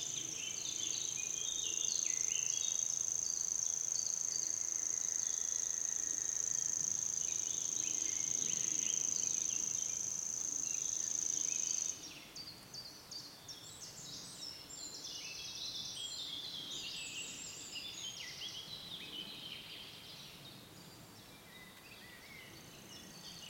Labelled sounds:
Common Grasshopper Warbler (Locustella naevia)
- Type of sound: song